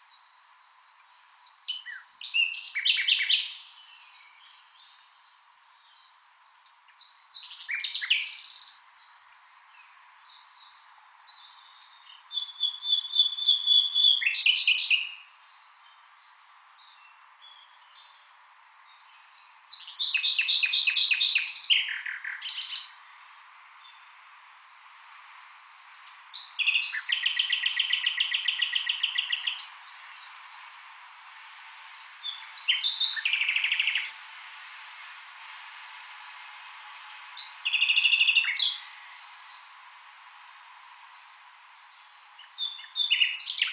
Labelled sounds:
Common Nightingale (Luscinia megarhynchos)
- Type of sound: song